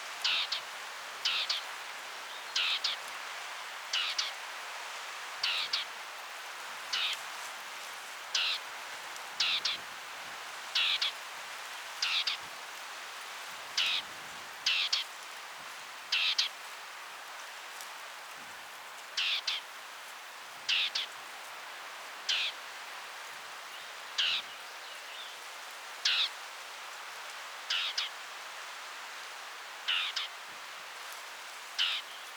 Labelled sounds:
Dartford Warbler (Curruca undata)
- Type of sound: alarm call